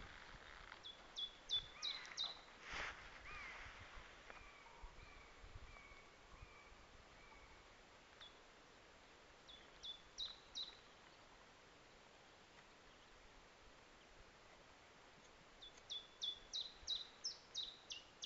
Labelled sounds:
Common Chiffchaff (Phylloscopus collybita)
- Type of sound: song